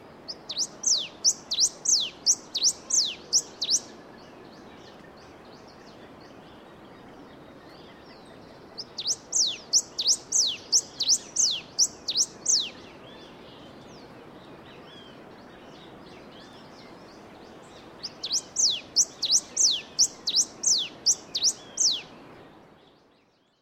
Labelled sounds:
Black-and-rufous Warbling Finch (Poospiza nigrorufa)
- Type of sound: song
- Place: Reserva Ecológica Costanera Sur, Buenos Aires, Argentina
- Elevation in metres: 0
- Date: 2019-10-31 07:30